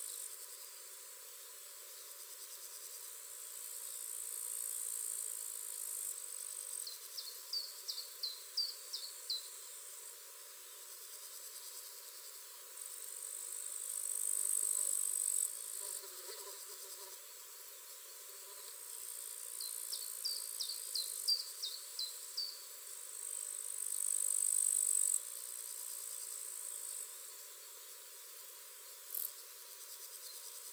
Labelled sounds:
Common Chiffchaff (Phylloscopus collybita)
- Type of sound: song